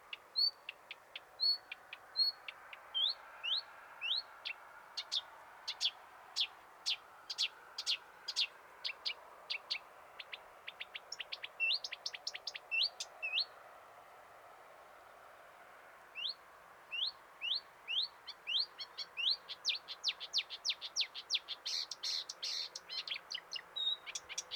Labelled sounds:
Marsh Warbler (Acrocephalus palustris)
- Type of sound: song